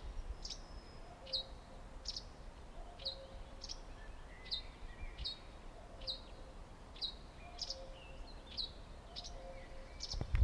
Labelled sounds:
White Wagtail (Motacilla alba)
- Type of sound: song